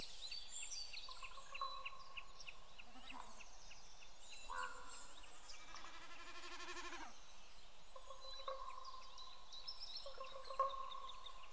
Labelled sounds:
Northern Raven (Corvus corax)
- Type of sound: flight call, song
- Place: Gmina Jeziorzany (near Blizocin), Lubartów County, Lublin Voivodeship, Poland
- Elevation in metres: 130
- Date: 2022-04-23 07:30